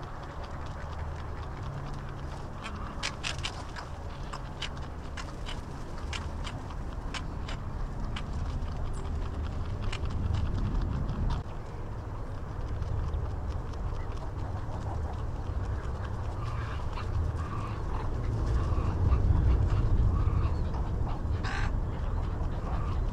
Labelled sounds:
Western Cattle Egret (Bubulcus ibis)
- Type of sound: call